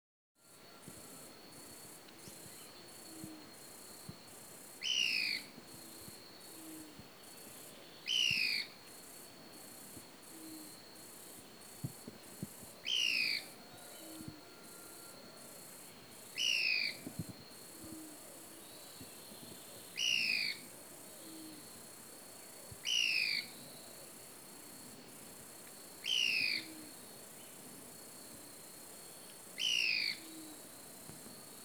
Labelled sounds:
Yungas Tody-Tyrant (Hemitriccus spodiops)
- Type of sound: call
- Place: SW and above San Juan de Oro, Puno, Peru
- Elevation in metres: 1500
- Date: 2021-10-10 07:11